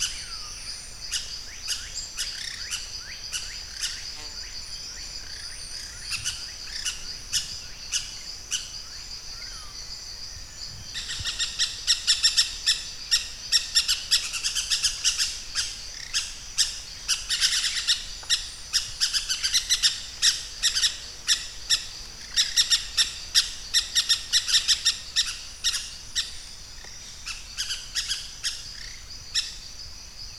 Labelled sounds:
Pearly Parakeet (Pyrrhura lepida)
- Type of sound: call